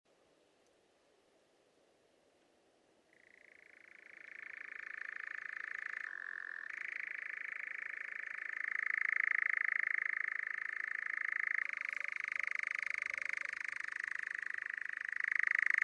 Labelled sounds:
European Nightjar (Caprimulgus europaeus)
- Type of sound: song
- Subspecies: europaeus
- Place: Lancashire, United Kingdom
- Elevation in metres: 260
- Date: 2020-05-27 23:00